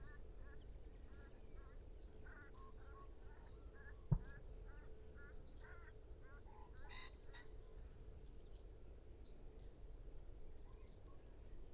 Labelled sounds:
Dunnock (Prunella modularis)
- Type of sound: call
- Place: Ryedale District (near West Lutton), North Yorkshire, England, United Kingdom
- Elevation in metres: 100
- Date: 2016-04-16 07:24